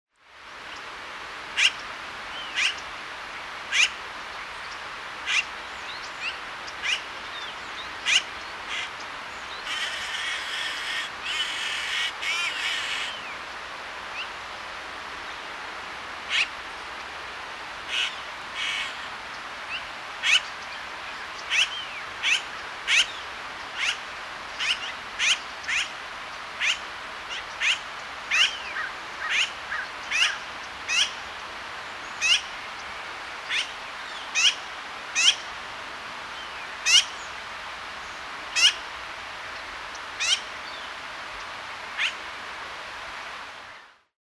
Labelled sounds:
Yellow-billed Magpie (Pica nuttalli)
- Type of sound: call
- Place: Lone Tree Rd (near Hollister), San Benito County, California, United States
- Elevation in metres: 170
- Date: 2017-01-25 08:08